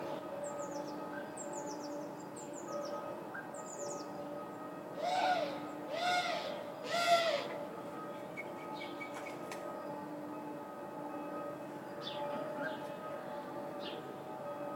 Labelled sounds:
Eurasian Collared Dove (Streptopelia decaocto)
- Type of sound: song
- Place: Augsburg, Vogelmauer 13, Germany
- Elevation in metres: 480
- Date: 2016-02-07 08:00
- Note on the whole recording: in neighbours-gardens -- Blue Tit,call & song & alarm call-[5:52]